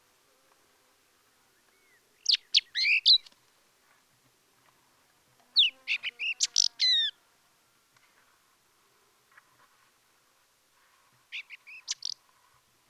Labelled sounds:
Sabota Lark (Calendulauda sabota)
- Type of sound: song